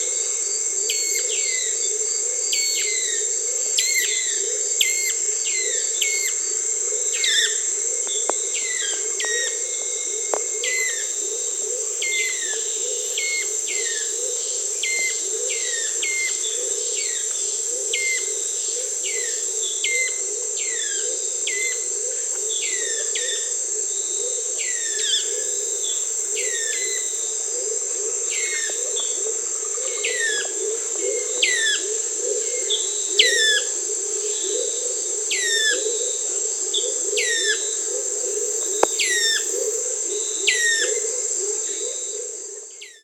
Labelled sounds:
Tawny-winged Woodcreeper (Dendrocincla anabatina)
- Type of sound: call
- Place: Quebrada Ganado, Provincia de Puntarenas, Costa Rica
- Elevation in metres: 600
- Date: 2022-04-09 18:00